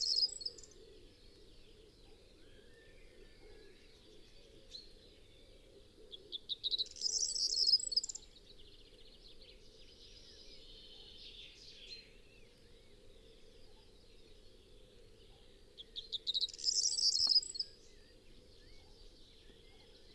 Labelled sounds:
Corn Bunting (Emberiza calandra)
- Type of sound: song